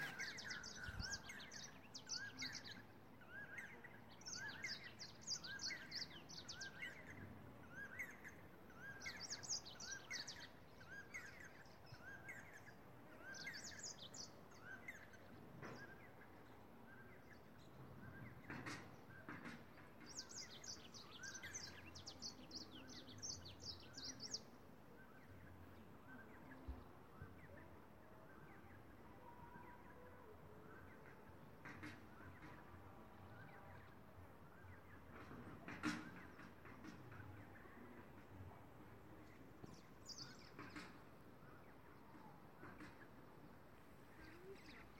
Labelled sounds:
Reichenow's Seedeater (Crithagra reichenowi)
- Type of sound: song
- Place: Kiambu County, Kenya
- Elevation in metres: 1400
- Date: 2017-04-30 13:31